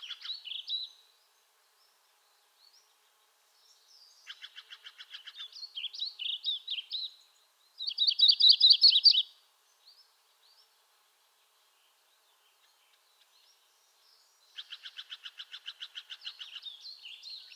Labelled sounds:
Audubon's Warbler (Setophaga auduboni)
- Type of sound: song